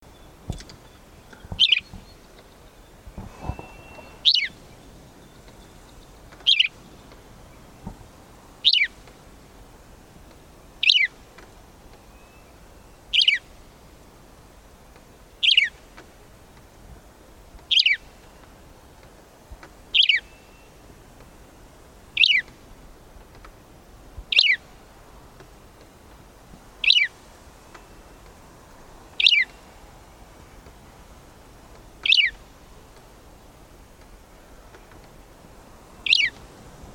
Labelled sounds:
Eastern Clapper Lark (Mirafra fasciolata)
- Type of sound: call
- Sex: male
- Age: adult
- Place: Westend, near Jagersfontein rd, Free State, South Africa
- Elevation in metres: 1400
- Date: 2020-10-25 08:30